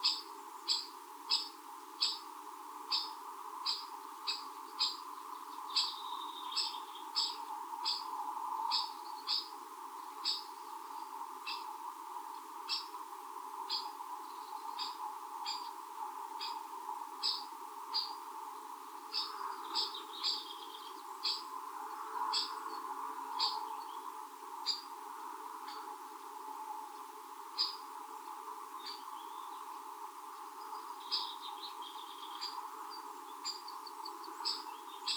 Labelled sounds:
Great Spotted Woodpecker (Dendrocopos major)
- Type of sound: alarm call